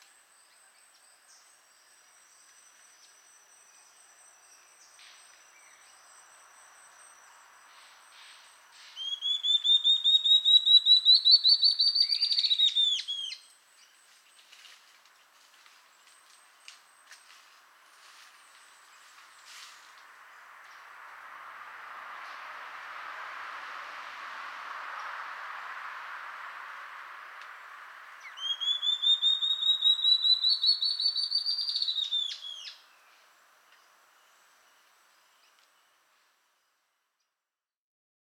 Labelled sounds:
Ocellated Antbird (Phaenostictus mcleannani)
- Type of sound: song